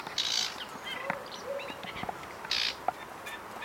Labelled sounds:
Eurasian Reed Warbler (Acrocephalus scirpaceus)
- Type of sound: call
- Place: Mirehouse Ponds, near Whitehaven, Cumbria, England, United Kingdom
- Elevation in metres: 20
- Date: 2019-07-07 18:31
- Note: Calls from an individual at close range